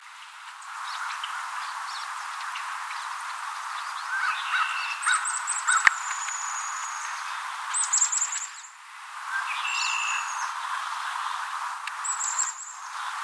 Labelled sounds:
Pine Siskin (Spinus pinus)
- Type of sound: flight call
- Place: Peterborough, Peterborough County, Ontario, Canada
- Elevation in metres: 220
- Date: 2016-03-08 08:00
- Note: Calling while flying overhead